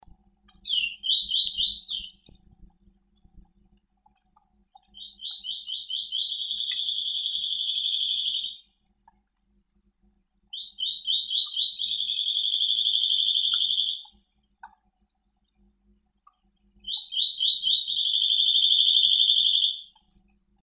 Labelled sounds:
Rose-breasted Chat (Granatellus pelzelni)
- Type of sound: song
- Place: Mata da Ozara, São Sebastião do Tocantins, Tocantins, Brazil
- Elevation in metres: 110
- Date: 2014-06-22 06:30
- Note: Gravação depois de playback. Mais forte e estridente. Gravação espontanea XC358744 Record after playback. The sound is stronger. Record spontaneous XC358744